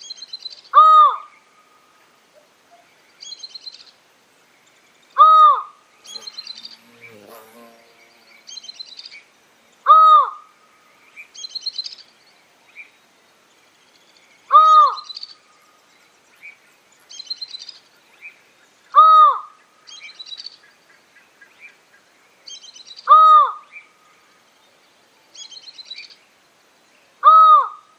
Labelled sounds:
Collared Forest Falcon (Micrastur semitorquatus)
- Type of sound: song